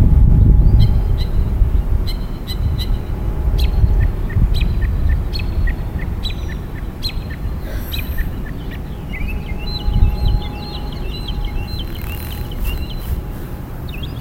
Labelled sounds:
Northern Mockingbird (Mimus polyglottos)
- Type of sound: song